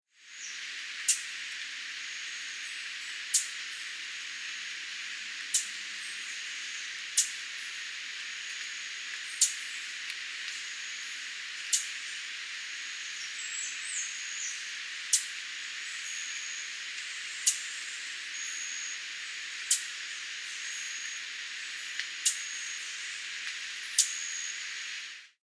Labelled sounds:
Orange-billed Sparrow (Arremon aurantiirostris)
- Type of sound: call
- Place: Braulio Carrillo NP, Quebrada Gonzalez HQ, Las Palmas trail, Heredia, Costa Rica
- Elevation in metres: 500
- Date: 2010-03-15 09:25